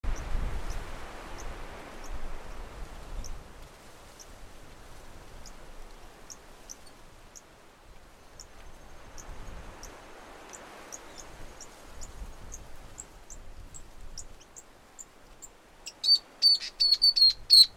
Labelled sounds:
Freckle-breasted Thornbird (Phacellodomus striaticollis)
- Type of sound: duet, song
- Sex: female, male
- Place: Rocha, Uruguay
- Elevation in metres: 20
- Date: 2016-01-28 13:30
- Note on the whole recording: On the edge of the road in a caraguatal, male and female attending the nest located 1.5 mts high